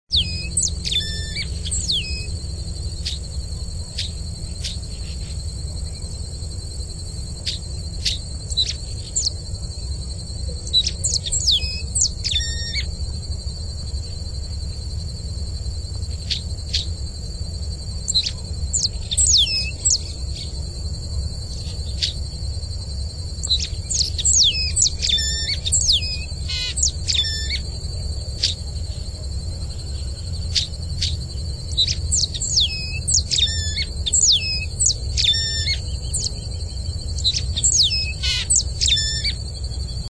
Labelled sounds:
White-browed Blackbird (Leistes superciliaris)
- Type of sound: song
- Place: Corralitos-Salto, Uruguay
- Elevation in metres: 10
- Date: 2015-11-08 08:00